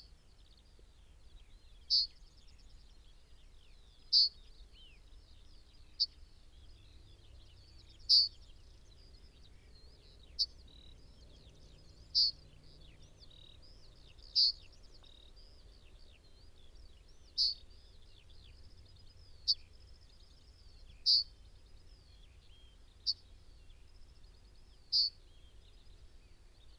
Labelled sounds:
Yellowhammer (Emberiza citrinella)
- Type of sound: call